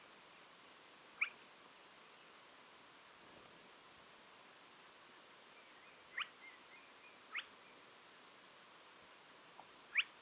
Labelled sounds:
Spotted Crake (Porzana porzana)
- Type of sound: song
- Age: adult
- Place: Spøttrup, Skive Municipality, Central Denmark Region, Denmark
- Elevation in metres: 0
- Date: 2021-06-20 02:20